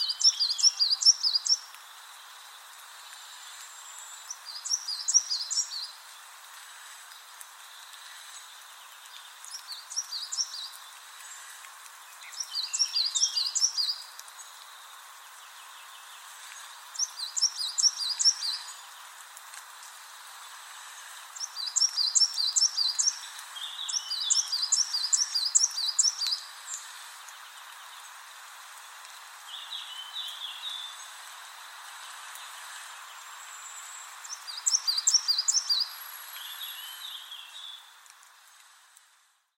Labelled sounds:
Coal Tit (Periparus ater)
- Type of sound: song